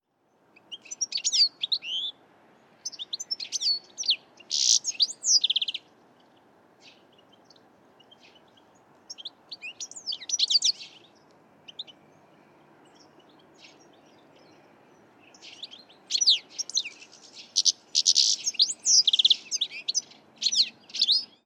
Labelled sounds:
European Goldfinch (Carduelis carduelis)
- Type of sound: song
- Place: Umeå stad, Västerbottens län, Sweden
- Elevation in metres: 10
- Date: 2021-01-15 13:30